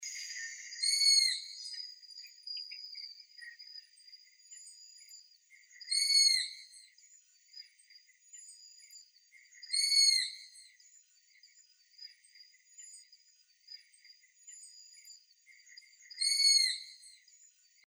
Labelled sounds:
Striped Owl (Asio clamator)
- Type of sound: call
- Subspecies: clamator
- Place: Conjunto Residencial Altos de San Jorge, Florencia, Caquetá, Colombia
- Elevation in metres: 360
- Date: 2021-03-26 01:00